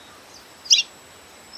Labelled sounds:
White-throated Seedeater (Sporophila albogularis)
- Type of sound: song
- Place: Sítio Pau Preto, Potengi-CE, Ceará, Brazil
- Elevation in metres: 550
- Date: 2019-01-06 16:23